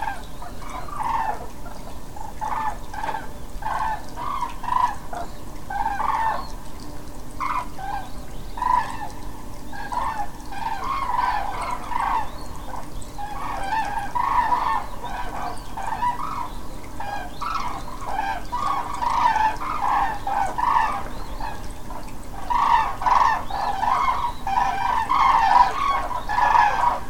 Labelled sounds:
Common Crane (Grus grus)